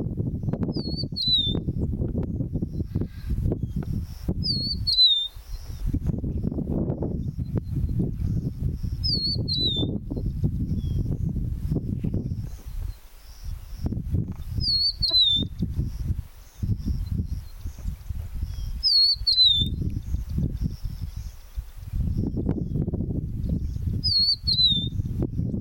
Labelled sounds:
Rufous-naped Lark (Mirafra africana)